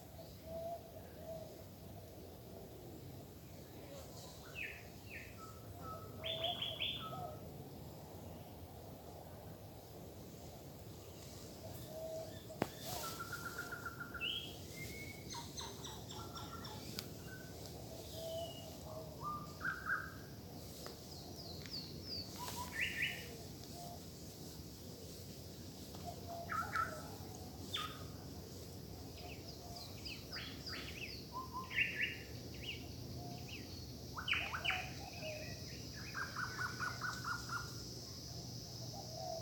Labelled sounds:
Arafura Shrikethrush (Colluricincla megarhyncha)
- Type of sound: song